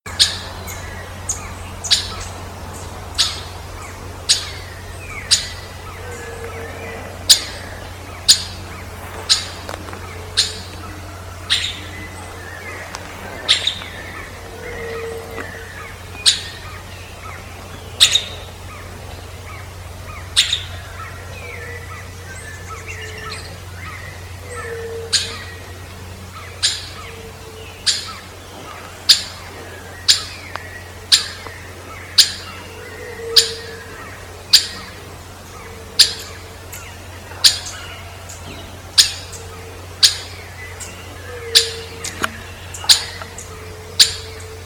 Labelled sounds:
Streaked Flycatcher (Myiodynastes maculatus)
- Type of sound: call
- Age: adult
- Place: Laurentino, Santa Catarina, Brazil
- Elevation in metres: 400
- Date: 2019-11-17 09:30